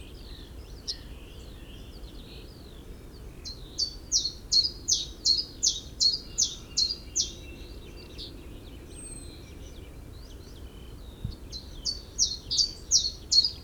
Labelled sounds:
Common Chiffchaff (Phylloscopus collybita)
- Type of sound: song